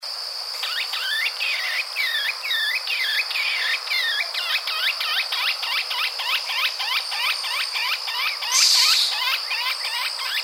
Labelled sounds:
Planalto Woodcreeper (Dendrocolaptes platyrostris)
- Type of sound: song
- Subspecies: intermedius
- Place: Pousada Caiman, Miranda, MS, Brazil
- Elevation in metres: 120
- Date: 2006-07-03 08:15